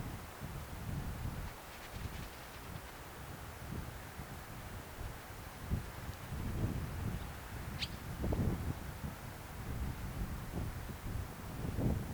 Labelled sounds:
Barn Swallow (Hirundo rustica)
- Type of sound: call, flight call
- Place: Schlappinerjoch, Gargellen, Bez. Bludenz, Vorarlberg, Austria
- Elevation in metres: 2200
- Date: 2021-09-26 09:00
- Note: "DayMig", mountain pass, 2200m